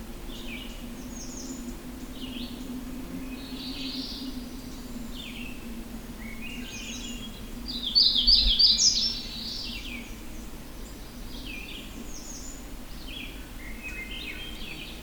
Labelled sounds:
Magnolia Warbler (Setophaga magnolia)
- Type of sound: song